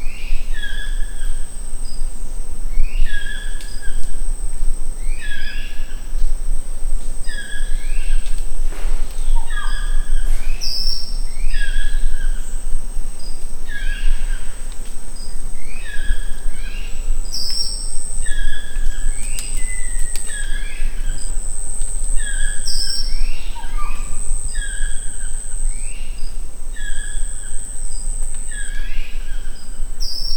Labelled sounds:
Yellow-throated Toucan (Ramphastos ambiguus)
- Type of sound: song